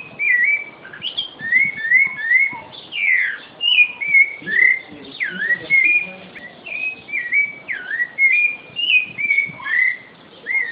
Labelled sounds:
Rufous-bellied Thrush (Turdus rufiventris)
- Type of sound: song